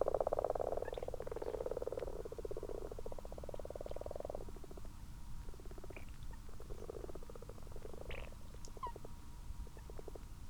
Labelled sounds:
Common Frog (Rana temporaria)
- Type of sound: advertisement call